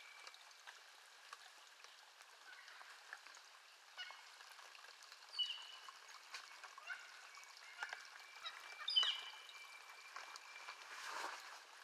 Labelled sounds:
Eared Quetzal (Euptilotis neoxenus)
- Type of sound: song